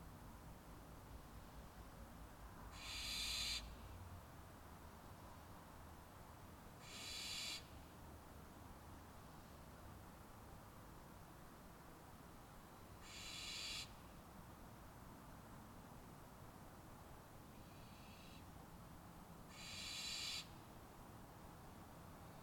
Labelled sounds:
Western Barn Owl (Tyto alba)